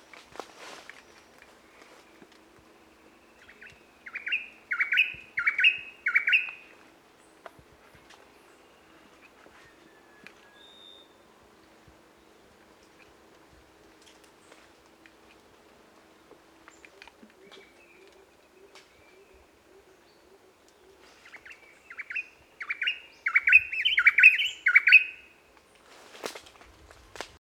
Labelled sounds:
Grey Wren (Cantorchilus griseus)
- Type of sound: song